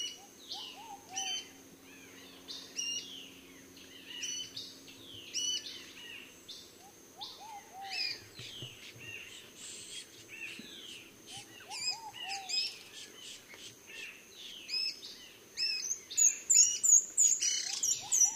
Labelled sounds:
Speckled Spinetail (Cranioleuca gutturata)